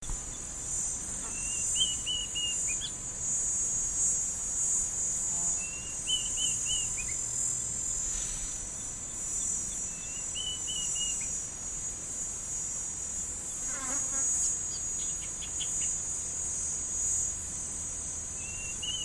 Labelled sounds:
Chestnut-vented Warbler (Curruca subcoerulea)
- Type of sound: alarm call, song
- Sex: male
- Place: Camdeboo Local Municipality (near Graaff-Reinet), Western District, Eastern Cape, South Africa
- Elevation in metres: 800
- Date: 2021-02-12 08:00